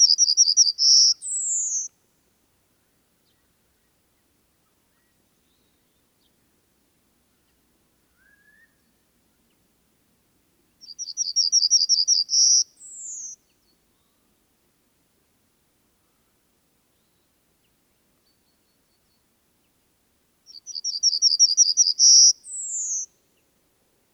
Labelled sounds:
Yellowhammer (Emberiza citrinella)
- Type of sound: song